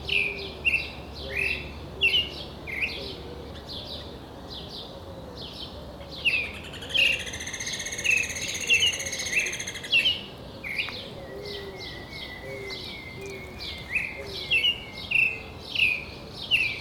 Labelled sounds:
Creamy-bellied Thrush (Turdus amaurochalinus)
- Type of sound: song